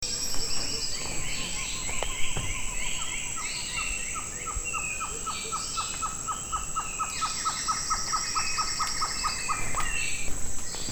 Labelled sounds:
Baird's Trogon (Trogon bairdii)
- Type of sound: song
- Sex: male
- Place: Barrigones, Provincia de Puntarenas, Costa Rica
- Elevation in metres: 40
- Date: 2016-01-08 07:00